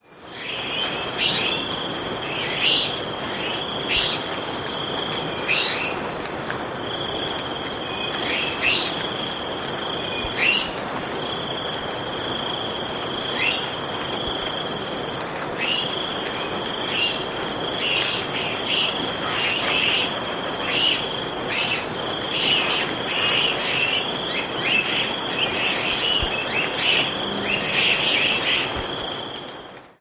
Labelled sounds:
White-winged Magpie (Urocissa whiteheadi)
- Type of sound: song
- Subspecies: xanthomelana
- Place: Sơn Kim 2, Hương Sơn, Hà Tĩnh, Vietnam
- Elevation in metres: 70
- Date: 2017-08-05 05:30